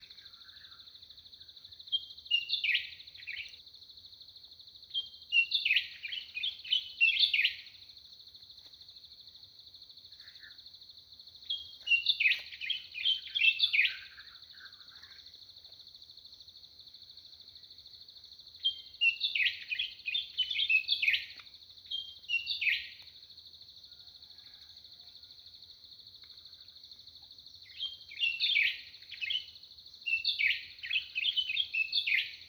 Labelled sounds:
Kretschmer's Longbill (Macrosphenus kretschmeri)
- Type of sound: call, song
- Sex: female, male
- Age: adult
- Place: Kwamkoro, Muheza, Tanga Region, Tanzania
- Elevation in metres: 1000
- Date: 2021-02-21 09:00